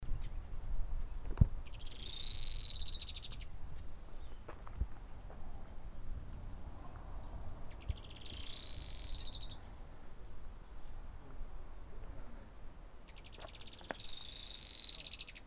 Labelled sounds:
Rusty-vented Canastero (Asthenes dorbignyi)
- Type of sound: song
- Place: Azul Pampa, Jujuy, Argentina
- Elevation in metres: 3500
- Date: 2012-02-12